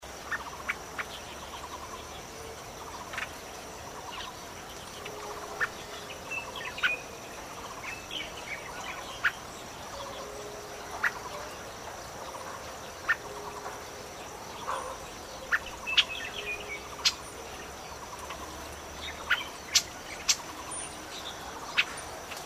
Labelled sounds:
Brown-headed Thrush (Turdus chrysolaus)
- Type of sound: alarm call, call
- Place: Ji’an Township, Hualien County, Taiwan Province, Taiwan
- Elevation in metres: 60
- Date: 2014-04-08 07:39